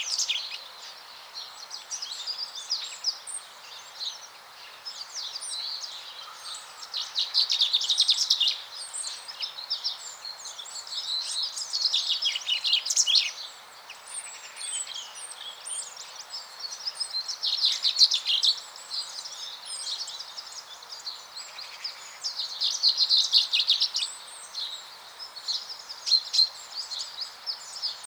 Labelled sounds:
Common Chaffinch (Fringilla coelebs)
- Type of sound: song